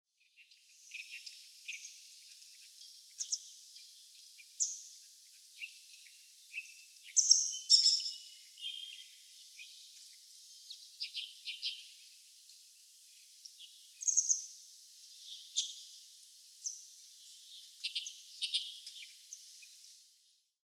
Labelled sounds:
Grey Wagtail (Motacilla cinerea)
- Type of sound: flight call
- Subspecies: cinerea
- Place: Tianlin Community, Shanghai, China
- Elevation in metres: 10
- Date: 2021-03-20 07:30